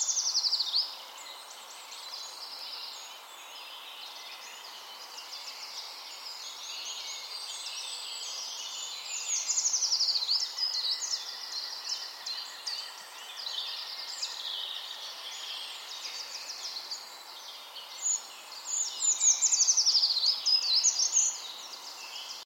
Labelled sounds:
Eurasian Treecreeper (Certhia familiaris)